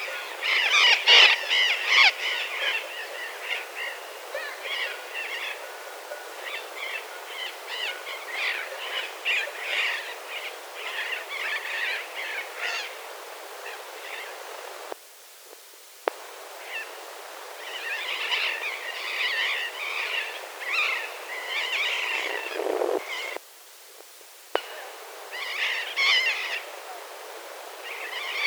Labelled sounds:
Blue-winged Macaw (Primolius maracana)
- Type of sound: flight call